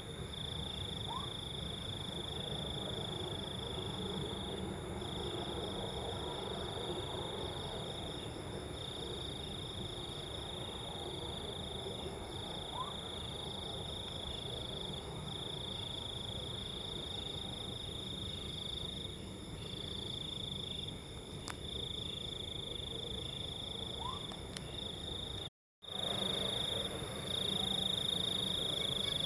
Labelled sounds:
Sunda Scops Owl (Otus lempiji)
- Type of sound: song